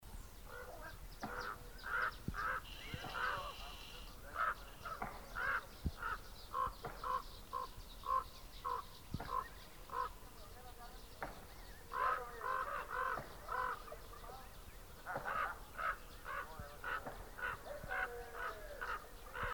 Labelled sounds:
Northern Raven (Corvus corax)
- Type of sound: call
- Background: Pinyon Jay (Gymnorhinus cyanocephalus)
- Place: Laguna Hanson, Sierra Juarez, Mexico
- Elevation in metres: 1600
- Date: 2006-05-12
- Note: part of large flock at roost; 1st cut